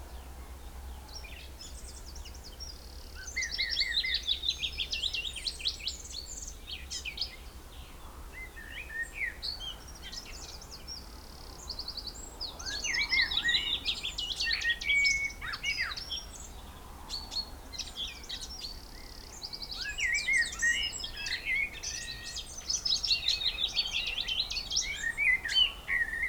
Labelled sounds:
Common Blackbird (Turdus merula)
- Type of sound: song